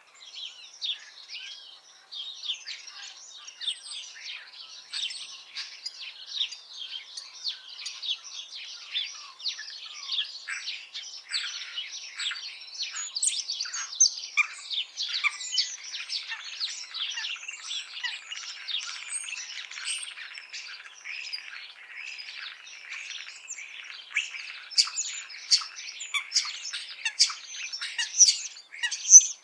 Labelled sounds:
Common Starling (Sturnus vulgaris)